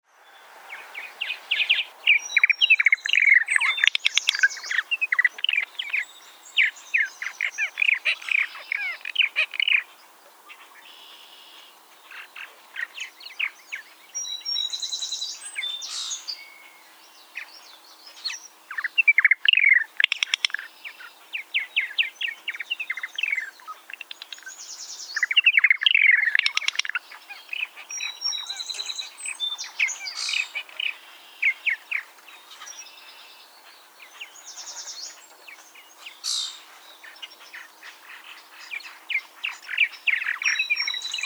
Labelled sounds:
Purple Martin (Progne subis)
- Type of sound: call, flight call
- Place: Baie-du-Febvre, Nicolet-Yamaska, Québec, Canada
- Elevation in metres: 10
- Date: 2017-05-27 06:19